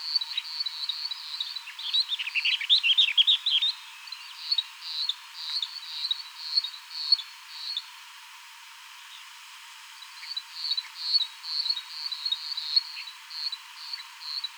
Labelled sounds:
Russet Bush Warbler (Locustella mandelli)
- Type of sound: song